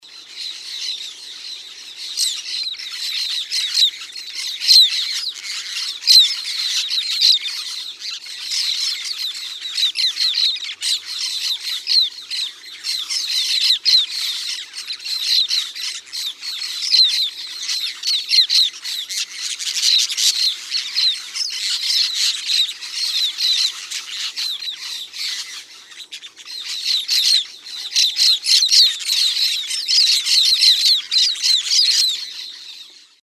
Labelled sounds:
Plain Parakeet (Brotogeris tirica)
- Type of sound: call
- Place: Ubatuba, SP. Fazenda Angelim, Brazil
- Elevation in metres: 30
- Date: 2002-06-10 10:45
- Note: Edge of humid forest. Large flock, perched. These are calls A and B in our DVD-ROM 'Birds of Brazil'